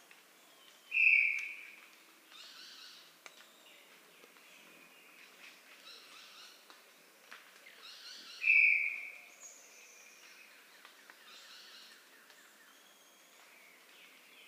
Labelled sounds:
Brown Tinamou (Crypturellus obsoletus)
- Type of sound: song